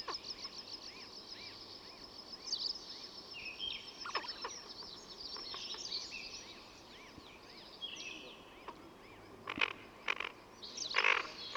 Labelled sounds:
Tufted Duck (Aythya fuligula)